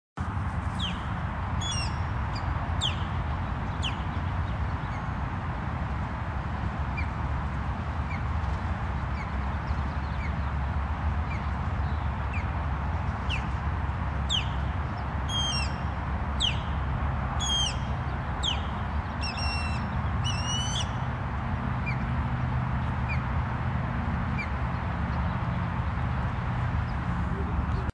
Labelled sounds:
Western Osprey (Pandion haliaetus)
- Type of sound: call
- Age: adult
- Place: El Dorado East Regional Park (near Long Beach), Los Angeles County, California, United States
- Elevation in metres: 10
- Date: 2024-02-03 09:30
- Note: Two adult Osprey seen soaring and one adult seen on top of a pine tree making calls while a second one was soaring near lake